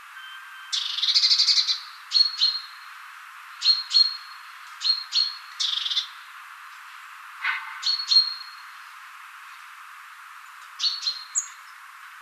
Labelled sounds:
Eurasian Blue Tit (Cyanistes caeruleus)
- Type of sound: call